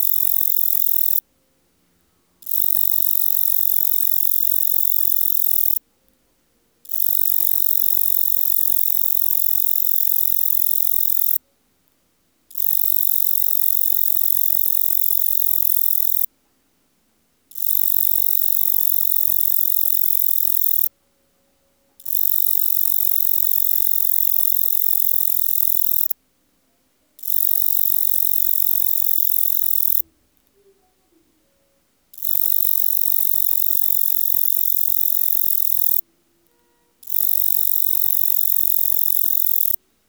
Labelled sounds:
Roesel’s Bush-cricket (Roeseliana roeselii)
- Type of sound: calling song